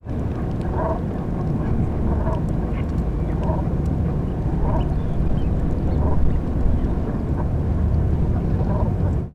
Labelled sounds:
Brant Goose (Branta bernicla)
- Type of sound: call
- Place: Nordfriesland (near Sylt), Schleswig-Holstein, Germany
- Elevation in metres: 0
- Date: 2021-10-11 09:30